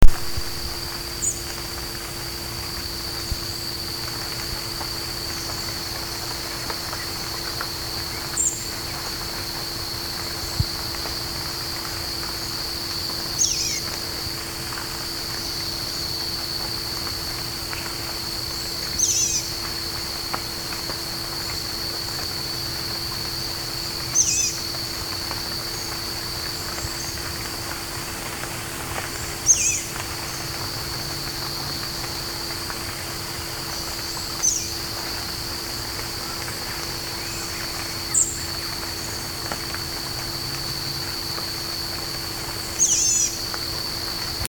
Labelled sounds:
Bay-headed Tanager (Tangara gyrola)
- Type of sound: song
- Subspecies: nupera
- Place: Buenaventura Reserve, El Oro, Ecuador
- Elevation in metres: 600
- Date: 2001-04-19 07:00